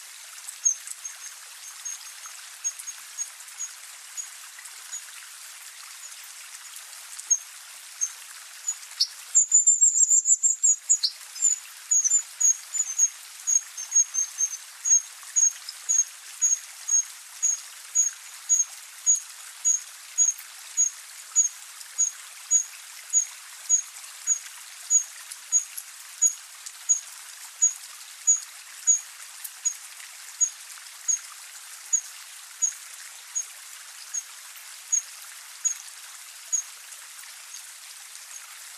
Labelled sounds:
White-throated Dipper (Cinclus cinclus)
- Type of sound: begging call, flight call
- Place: Camping le pré de Charlet (near Meyrueis), Lozère, Occitanie, France
- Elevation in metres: 700
- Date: 2023-05-01 09:30